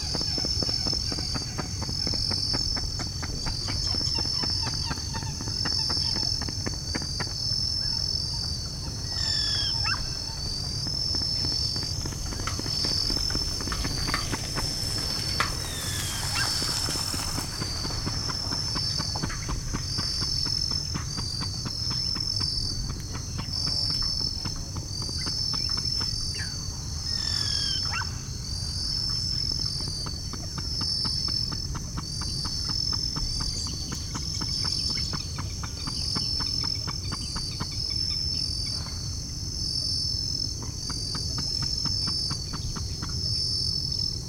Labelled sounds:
Spotted Rail (Pardirallus maculatus)
- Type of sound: call